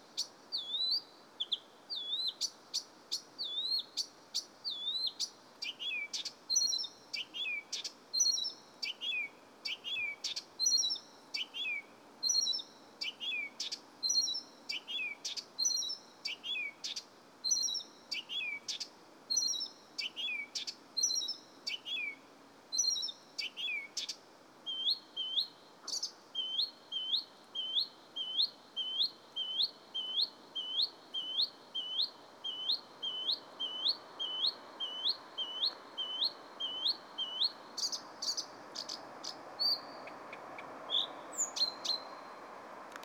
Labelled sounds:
Blyth's Reed Warbler (Acrocephalus dumetorum)
- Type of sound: song